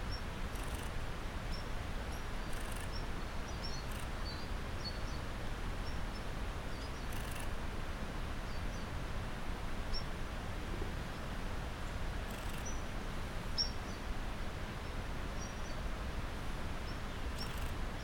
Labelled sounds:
Sharpe's Starling (Poeoptera sharpii)